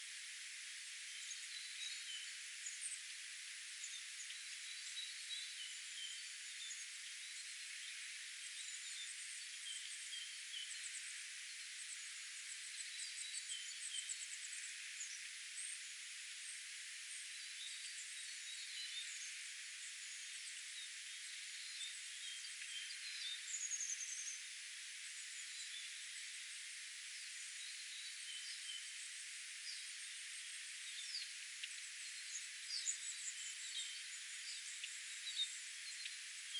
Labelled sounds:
Goldcrest (Regulus regulus)